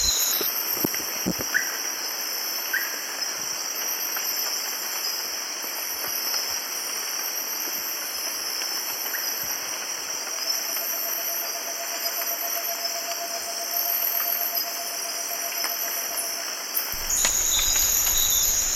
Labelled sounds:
Short-tailed Nighthawk (Lurocalis semitorquatus)
- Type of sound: call
- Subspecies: semitorquatus
- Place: Bagre, State of Pará, Brazil
- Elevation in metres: 20
- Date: 2015-06-22 06:00
- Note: Two birds over terra firme forest. Recording filtered a little bit